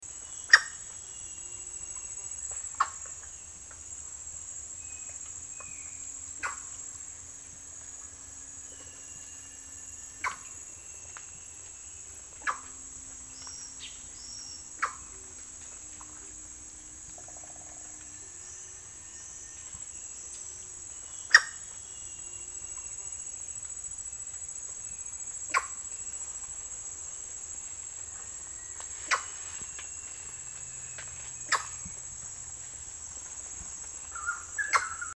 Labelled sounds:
Brown Wood Rail (Aramides wolfi)
- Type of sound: call
- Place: Humedal del Yalare, Esmeraldas, Ecuador
- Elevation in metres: 50
- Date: 2010-07-11 08:00